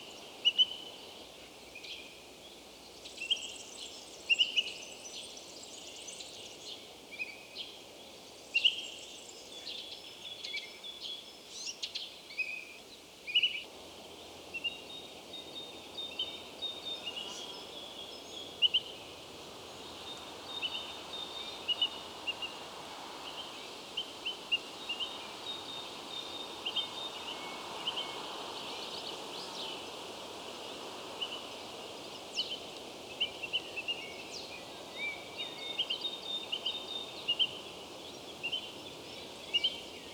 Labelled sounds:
Booted Eagle (Hieraaetus pennatus)